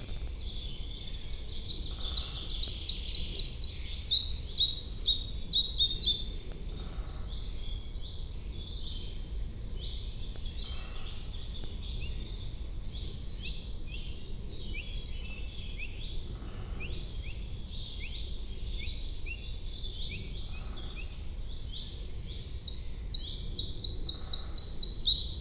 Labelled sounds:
Red-breasted Flycatcher (Ficedula parva)
- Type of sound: song